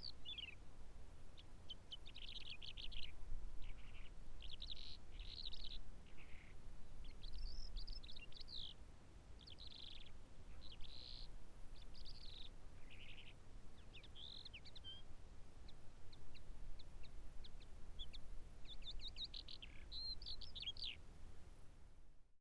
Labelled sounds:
Mediterranean Short-toed Lark (Alaudala rufescens)